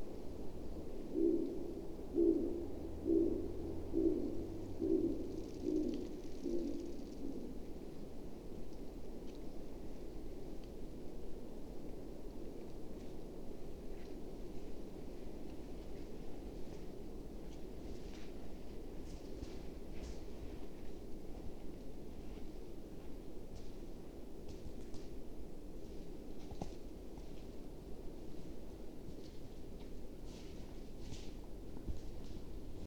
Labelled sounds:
Great Grey Owl (Strix nebulosa)
- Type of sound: song